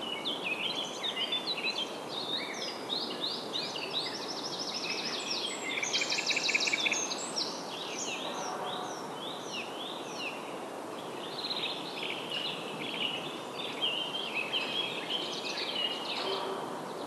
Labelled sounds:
Song Thrush (Turdus philomelos)
- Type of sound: song